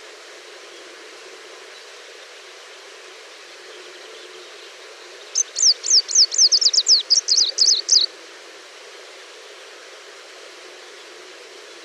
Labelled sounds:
Greenish Warbler (Phylloscopus trochiloides)